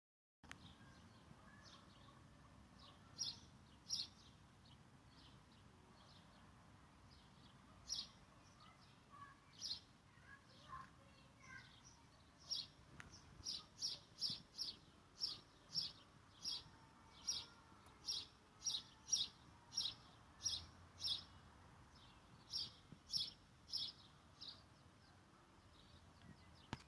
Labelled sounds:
Italian Sparrow (Passer italiae)
- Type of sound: song
- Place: Bibbiena Stazione (near Bibbiena), Provincia di Arezzo, Toscana, Italy
- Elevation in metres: 320
- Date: 2022-06-16 18:00